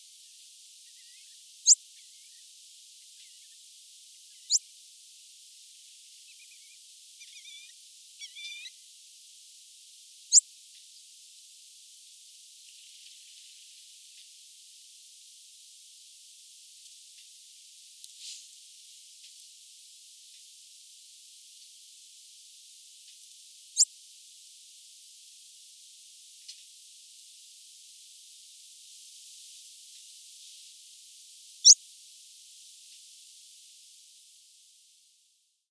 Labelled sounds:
Glacier Finch (Idiopsar speculifer)
- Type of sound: call